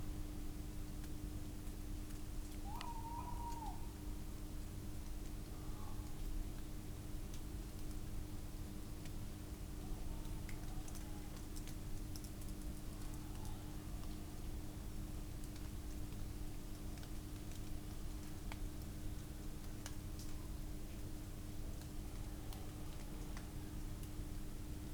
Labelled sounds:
Tawny Owl (Strix aluco)
- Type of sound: call
- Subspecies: aluco
- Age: adult
- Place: Ryedale District, (near Helperthorpe), North Yorkshire, England, United Kingdom
- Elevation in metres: 90
- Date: 2020-11-29 05:18
- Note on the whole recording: Tawny owl call ... dpa 4060s clipped to bag to Zoom F6 ... in crook of tree ... taken from extended recording .. . background noise from active farm ... active central heating ... rain ... moisture dripping from trees